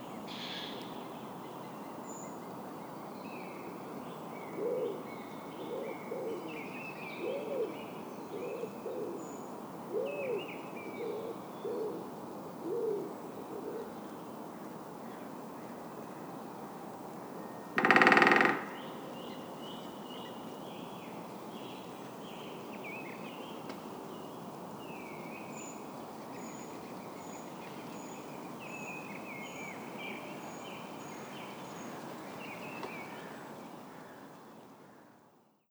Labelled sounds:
Great Spotted Woodpecker (Dendrocopos major)